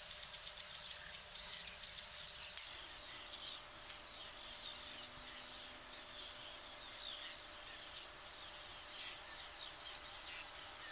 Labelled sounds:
Yellow-crowned Bishop (Euplectes afer)